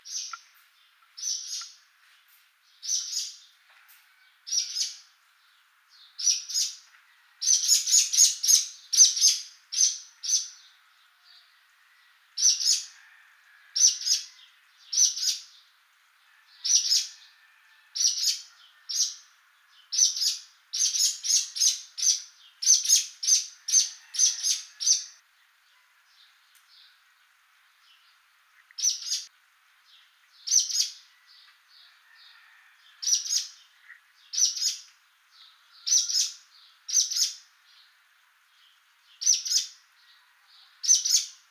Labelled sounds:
Barn Swallow (Hirundo rustica)
- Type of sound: alarm call
- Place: Comarca Metropolitana de Sevilla (near Coria del Río), Sevilla, Andalucía, Spain
- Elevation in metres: 30
- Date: 2021-04-23 10:00